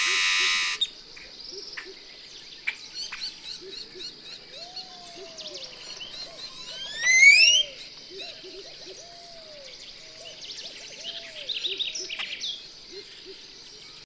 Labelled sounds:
Great-tailed Grackle (Quiscalus mexicanus)
- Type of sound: song